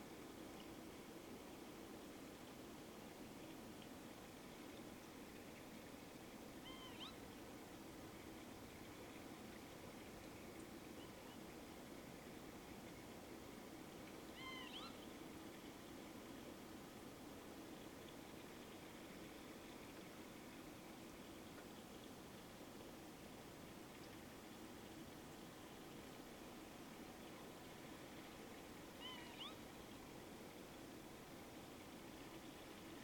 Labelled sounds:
Northern Lapwing (Vanellus vanellus)
- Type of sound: nocturnal flight call